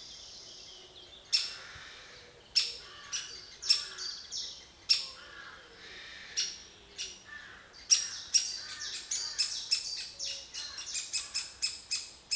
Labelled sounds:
Great Spotted Woodpecker (Dendrocopos major)